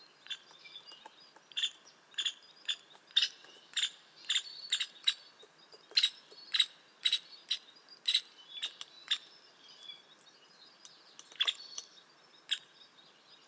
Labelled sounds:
Nuttall's Woodpecker (Dryobates nuttallii)
- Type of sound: call